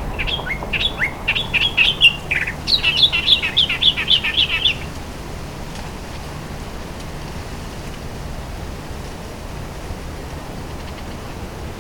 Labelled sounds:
Nauru Reed Warbler (Acrocephalus rehsei)
- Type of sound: song